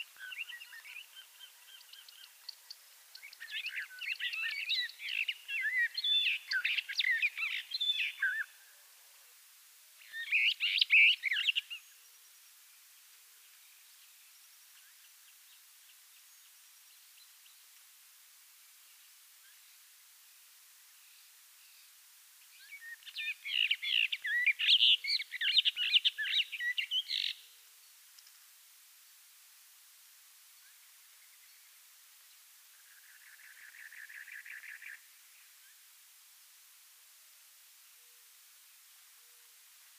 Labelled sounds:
Grey Thrasher (Toxostoma cinereum)
- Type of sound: song